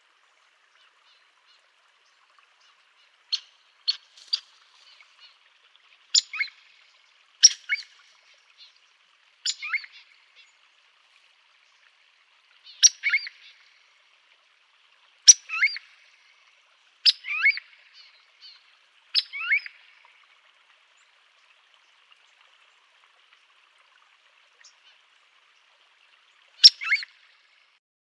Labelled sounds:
Groove-billed Ani (Crotophaga sulcirostris)
- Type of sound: call